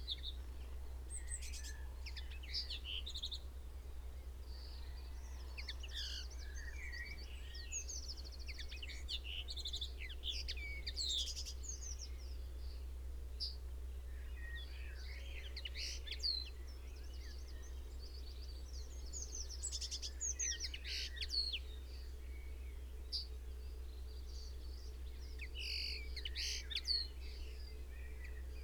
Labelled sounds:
Common Linnet (Linaria cannabina)
- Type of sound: song